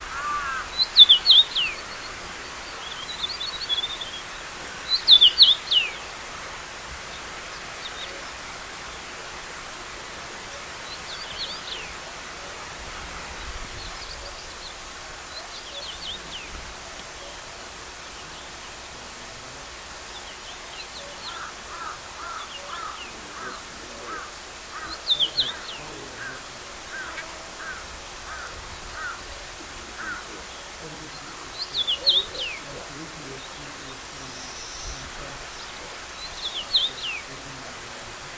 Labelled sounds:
Common Rosefinch (Carpodacus erythrinus)
- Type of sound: song
- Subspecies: roseatus
- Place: Bei Zha Forest Reserve, Qinghai, China
- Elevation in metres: 4000
- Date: 2014-07-08 08:00